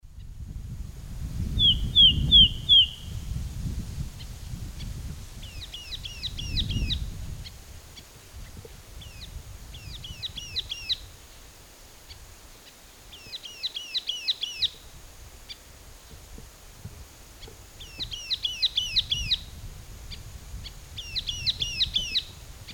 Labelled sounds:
Sultan Tit (Melanochlora sultanea)
- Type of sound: call, song
- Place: Cuc Phuong National Park, Nho Quan District, Ninh Binh province, Vietnam
- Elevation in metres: 300
- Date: 2013-02-23 00:00